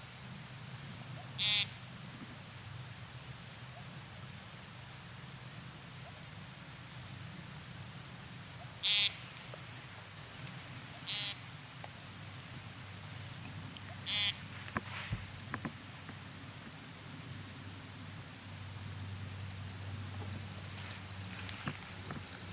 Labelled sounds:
American Woodcock (Scolopax minor)